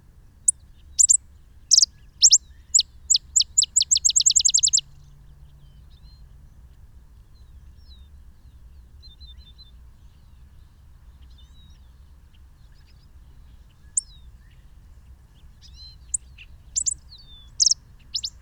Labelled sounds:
Botteri's Sparrow (Peucaea botterii)
- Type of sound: song